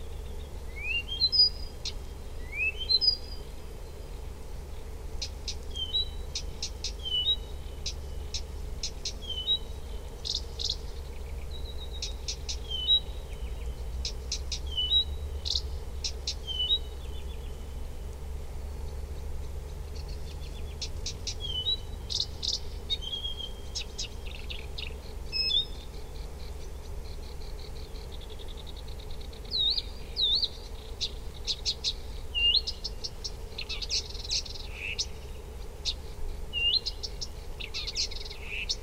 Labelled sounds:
Blyth's Reed Warbler (Acrocephalus dumetorum)